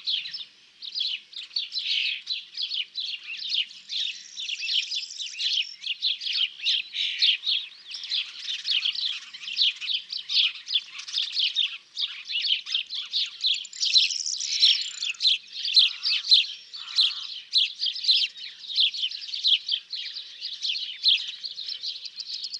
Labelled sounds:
Spotless Starling (Sturnus unicolor)